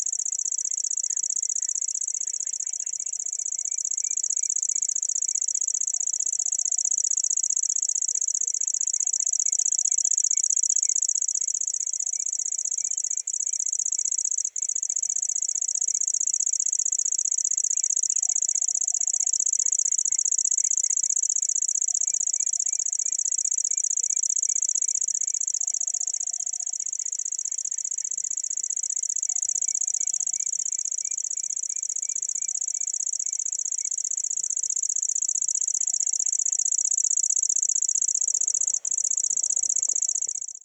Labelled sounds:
Lanceolated Warbler (Locustella lanceolata)
- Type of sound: song